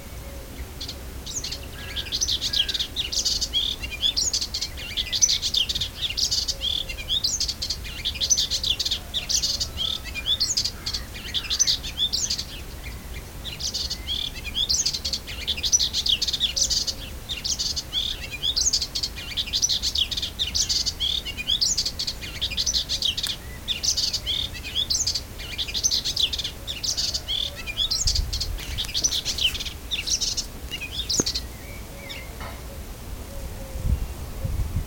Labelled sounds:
Melodious Warbler (Hippolais polyglotta)
- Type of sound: song
- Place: Dosolo, Provincia di Mantova, Lombardia, Italy
- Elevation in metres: 20
- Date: 2019-05-21 08:00